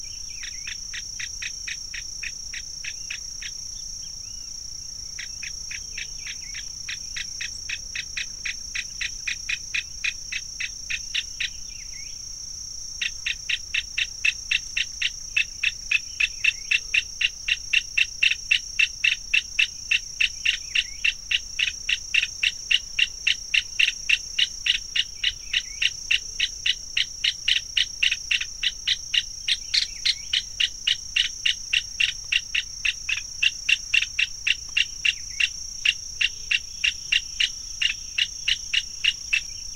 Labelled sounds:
Russet-crowned Crake (Rufirallus viridis)
- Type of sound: call
- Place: Sao Francisco do Conde, Bahia, Brazil
- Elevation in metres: 0
- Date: 2004-02-07 06:30
- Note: ID certainty 100%. (Archiv. tape 309 side A track 29 seq. A)